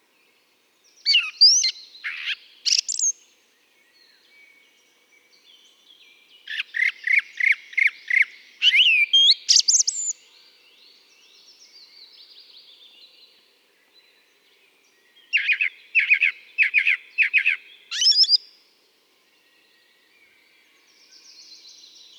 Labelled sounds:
Song Thrush (Turdus philomelos)
- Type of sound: song